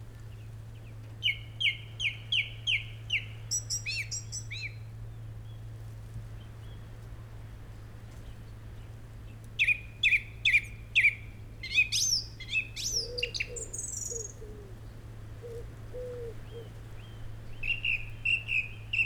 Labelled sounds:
Song Thrush (Turdus philomelos)
- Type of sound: song